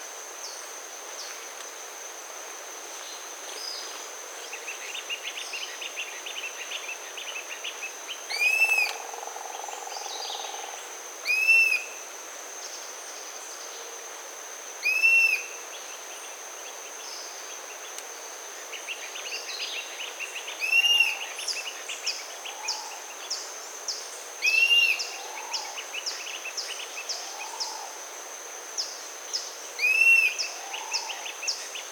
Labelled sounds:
Dusky-capped Flycatcher (Myiarchus tuberculifer)
- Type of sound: call